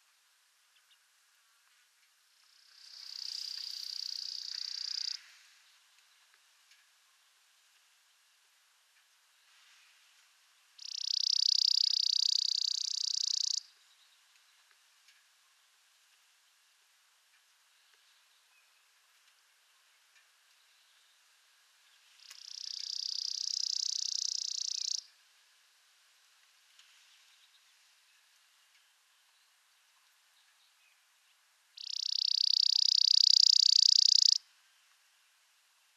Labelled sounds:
Chipping Sparrow (Spizella passerina)
- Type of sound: song